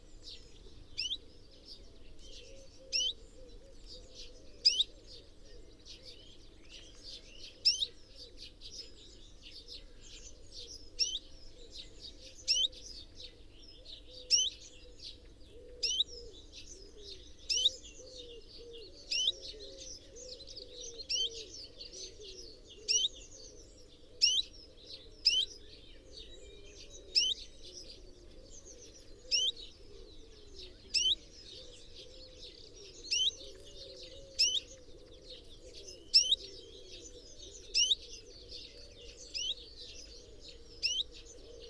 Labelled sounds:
Common Chiffchaff (Phylloscopus collybita)
- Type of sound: call
- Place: Ryedale District (near Helperthorpe), North Yorkshire, England, United Kingdom
- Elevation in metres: 80
- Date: 2017-07-07 04:42
- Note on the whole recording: Chiffchaff calls ... not filtered ... parabolic ... background noise ... recorded close to nest site